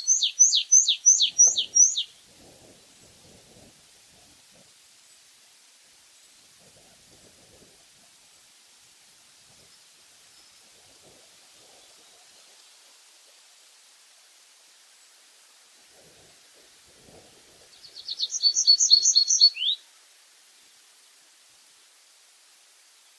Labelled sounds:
Tree Pipit (Anthus trivialis)
- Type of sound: song